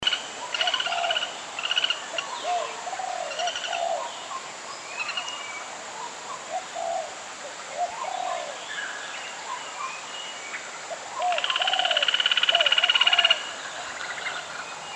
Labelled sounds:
Common Flameback (Dinopium javanense)
- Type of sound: song
- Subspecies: javanense
- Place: Lingga River nr bridge, Alor Gajah District (near Kuala Sungai Baru), Malacca, Malaysia
- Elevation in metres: 10
- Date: 2020-01-23 09:47